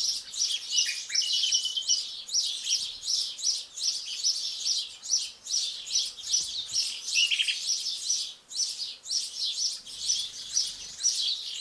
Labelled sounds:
House Sparrow (Passer domesticus)